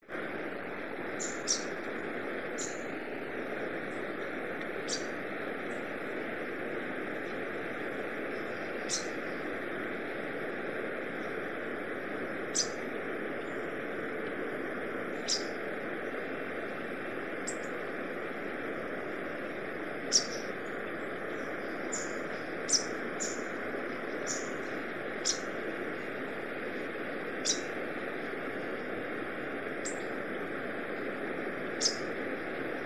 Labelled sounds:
Chestnut-capped Warbler (Basileuterus delattrii)
- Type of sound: call
- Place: El Valle, Cocle Province, Panama
- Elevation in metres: 600
- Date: 2009-03-03 09:00